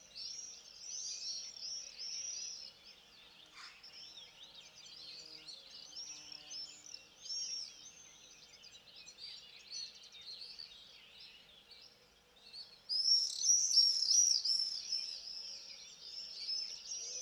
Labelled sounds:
Common Swift (Apus apus)
- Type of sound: flight call